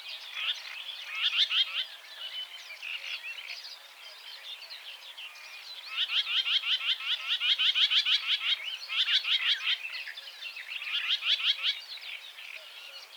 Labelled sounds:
Common Whitethroat (Curruca communis)
- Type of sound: alarm call, call, song
- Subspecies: communis
- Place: Kuligow, Mazowieckie region, Poland
- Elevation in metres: 90
- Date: 2012-05-13 12:21
- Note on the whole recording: in beginning diagnostic waehd-calls of a male, then typical song. Bird agitated after preceding encounter with a rival